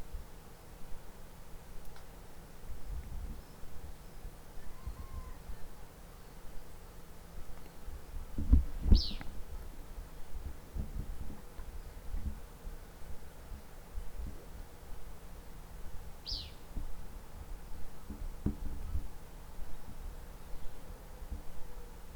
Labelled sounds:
Mountain Elaenia (Elaenia frantzii)